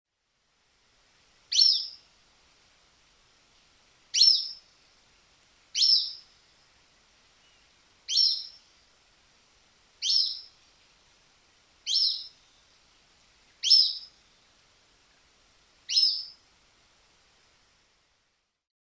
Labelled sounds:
Social Flycatcher (Myiozetetes similis)
- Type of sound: call
- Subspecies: pallidiventris
- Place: Yacutinga Lodge, Andresito, Misiones, Argentina